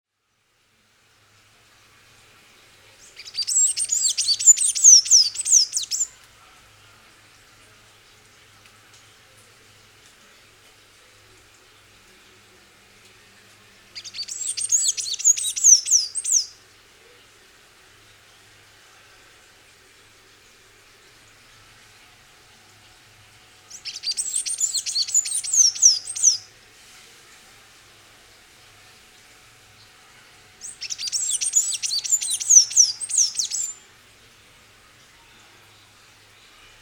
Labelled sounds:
Palm Tanager (Thraupis palmarum)
- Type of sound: song
- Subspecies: palmarum
- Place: Quintino, Rio de Janeiro, RJ, Brazil
- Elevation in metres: 40
- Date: 2020-09-04 16:46